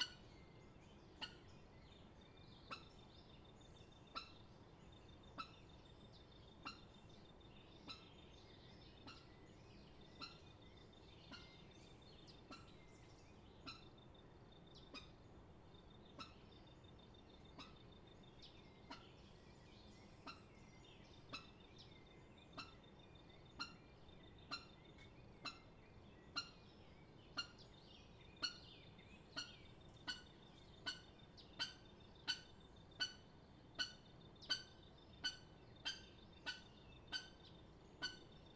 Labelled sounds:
Slaty-breasted Wood Rail (Aramides saracura)
- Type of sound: call